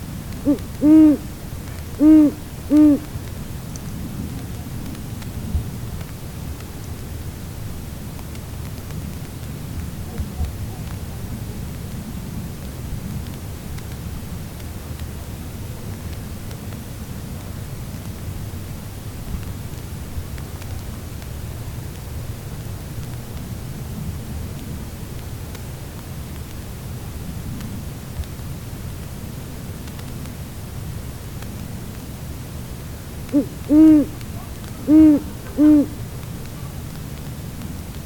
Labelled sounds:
Great Horned Owl (Bubo virginianus)
- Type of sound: call